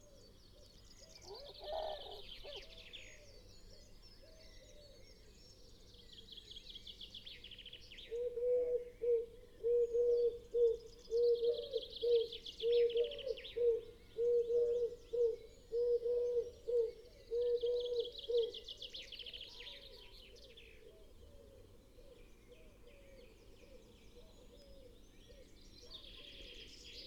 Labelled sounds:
Eurasian Collared Dove (Streptopelia decaocto)
- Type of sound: call, song
- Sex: female, male
- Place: Ryedale District (near Helperthorpe), North Yorkshire, England, United Kingdom
- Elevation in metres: 80
- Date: 2015-05-01 05:09
- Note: Collated dove calls ... not filtered ... parabolic ... female followed by male